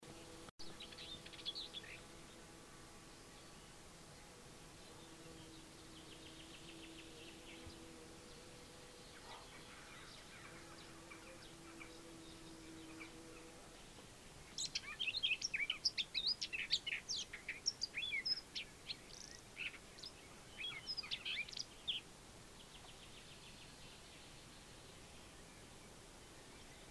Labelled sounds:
Common Whitethroat (Curruca communis)
- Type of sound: song, subsong
- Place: Hulta, Linköping Municipality, Östergötlands län, Sweden
- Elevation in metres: 130
- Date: 2019-06-03 18:00
- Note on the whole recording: Subsong with many imitations, for example: common magpie, barn swallov, common linnet, house martin, fieldfare, black woodpecker, green woodpecker, european goldfinch, common Blackbird